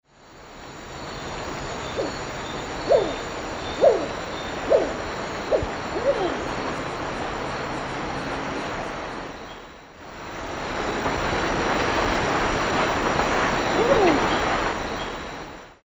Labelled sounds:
Mottled Owl (Strix virgata)
- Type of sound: song
- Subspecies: virgata
- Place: Esmeraldas: N of Quinindé, Río Quinindé, Ecuador
- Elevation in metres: 100